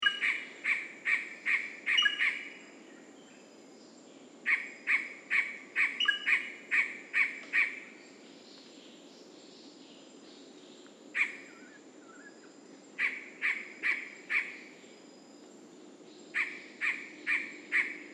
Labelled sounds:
Greater Racket-tailed Drongo (Dicrurus paradiseus)
- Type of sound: call, song
- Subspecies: platurus
- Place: Central Catchment Nature Reserve, Singapore
- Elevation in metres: 60
- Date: 2016-09-30 07:22
- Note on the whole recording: 2 birds in same tree - one giving a bark and the other a plink